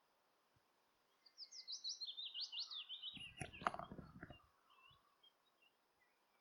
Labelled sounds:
Willow Warbler (Phylloscopus trochilus)
- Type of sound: song
- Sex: male
- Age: adult
- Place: Rolampont, Haute-Marne, Grand Est, France
- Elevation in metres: 320
- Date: 2020-05-06 11:30